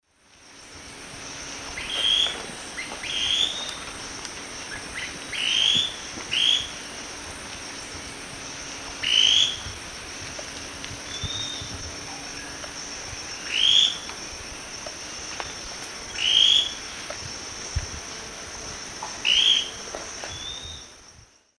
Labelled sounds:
Scale-crested Pygmy Tyrant (Lophotriccus pileatus)
- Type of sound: call
- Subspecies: pileatus
- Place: Napo: km 11.6 Narupa-Loreto road, Ecuador
- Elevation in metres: 1350